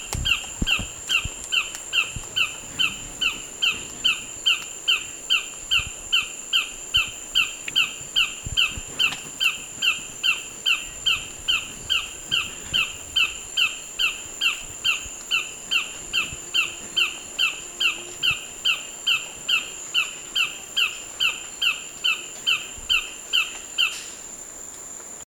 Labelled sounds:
Choco Tapaculo (Scytalopus chocoensis)
- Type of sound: song